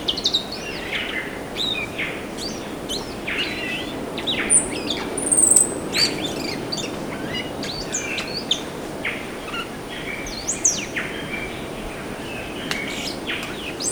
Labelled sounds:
Polynesian Starling (Aplonis tabuensis)
- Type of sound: song